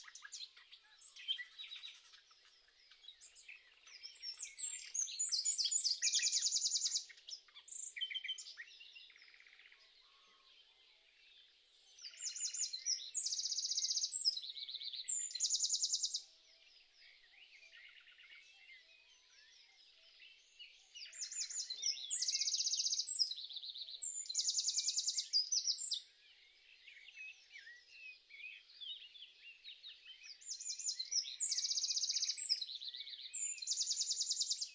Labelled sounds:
Common Blackbird (Turdus merula)